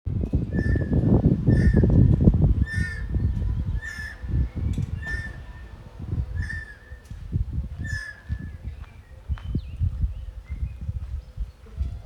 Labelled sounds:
Great Spotted Cuckoo (Clamator glandarius)